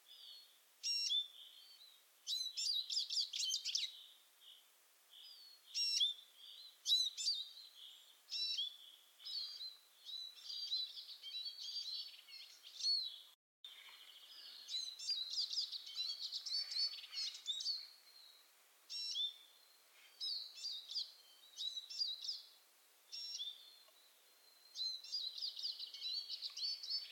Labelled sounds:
Eurasian Siskin (Spinus spinus)
- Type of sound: song